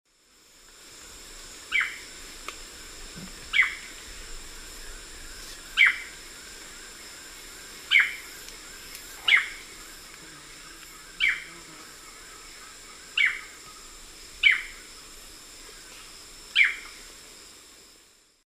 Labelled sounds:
White-shouldered Antbird (Percnostola melanoceps)
- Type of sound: call
- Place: Sucumbíos: 'La Selva Jungle Lodge', n bank Río Napo, Ecuador
- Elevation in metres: 220